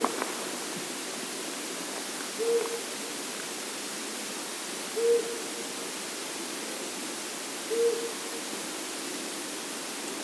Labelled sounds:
Flammulated Owl (Psiloscops flammeolus)
- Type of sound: call
- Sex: male
- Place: Cedar Spring, San Gabriel Mountains, Los Angeles County, California, United States
- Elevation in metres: 2100
- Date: 2019-06-25 23:06
- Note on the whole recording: Two flammulated owls recorded in open forest at a range of roughly 30 meters in an area with white fir, Jeffrey pine, sugar pine, and incense cedar. Spontaneous vocalizations. The second FLOW starts to vocalize near the end of the recording. The microphone was pointed at the first bird; the second one was closer but at an angle of about 60 degrees to the right of the first one. Equipment: Sony PCM-M10, a Sennheiser ME62, and a Telinga 22 inch parabola mounted on a tripod. Edits: trimmed and normalized to -3 dB. Minor handling noise is also audible